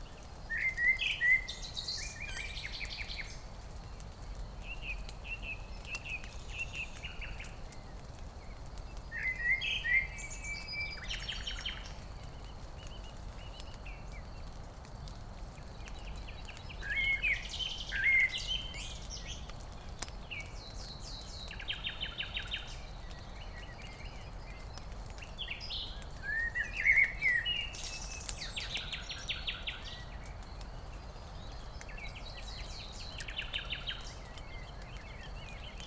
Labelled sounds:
Common Blackbird (Turdus merula)